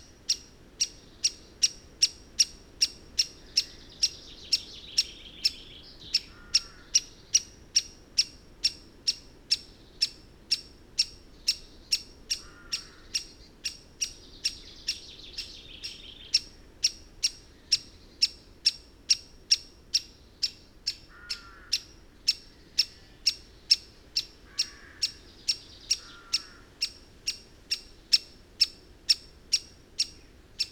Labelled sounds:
Great Spotted Woodpecker (Dendrocopos major)
- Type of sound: alarm call